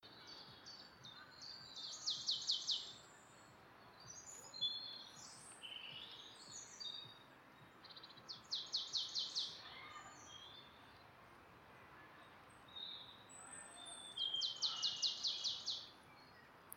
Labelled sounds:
Marsh Tit (Poecile palustris)
- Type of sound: song
- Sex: male
- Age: adult
- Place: Hamburg, Hamburg, Germany
- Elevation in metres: 10
- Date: 2019-03-22 16:00